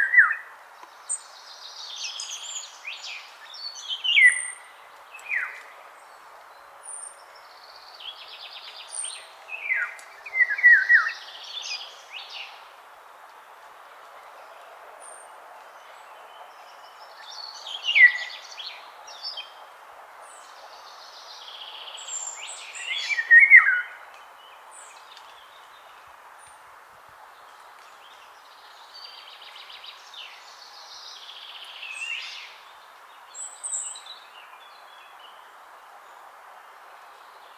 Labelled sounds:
Eurasian Golden Oriole (Oriolus oriolus)